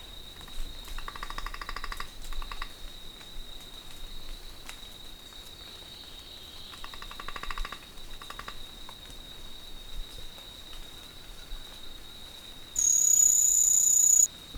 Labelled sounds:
Ochre-collared Piculet (Picumnus temminckii)
- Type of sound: song